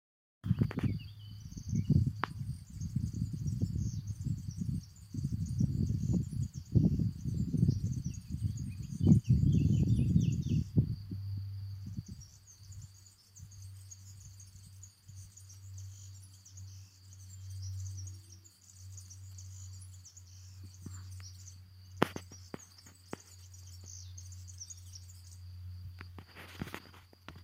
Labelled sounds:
European Serin (Serinus serinus)
- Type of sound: song
- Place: Calleta, Provincia di Arezzo, Toscana, Italy
- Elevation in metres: 850
- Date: 2022-06-12 18:00